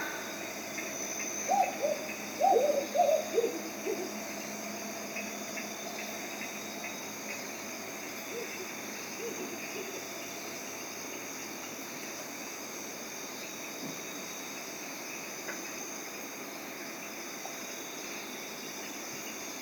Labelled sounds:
African Wood Owl (Strix woodfordii)